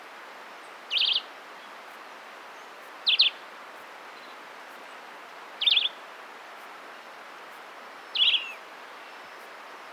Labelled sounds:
Chivi Vireo (Vireo chivi)
- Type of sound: song
- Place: Animas, Chicoana, Salta, Argentina
- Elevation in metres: 1500
- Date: 2022-12-13 14:30